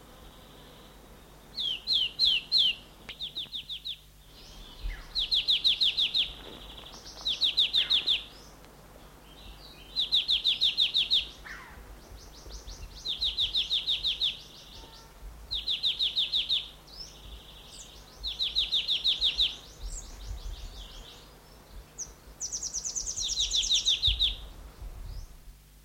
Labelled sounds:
Green Shrike-babbler (Pteruthius xanthochlorus)
- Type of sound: song